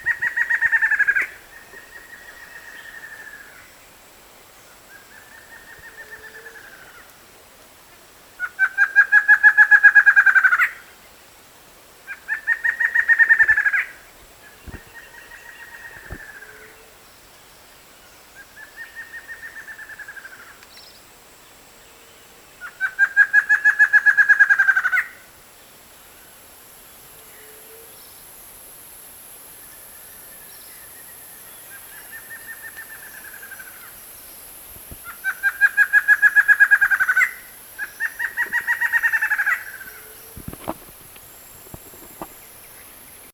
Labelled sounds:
Chestnut-backed Antshrike (Thamnophilus palliatus)
- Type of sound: song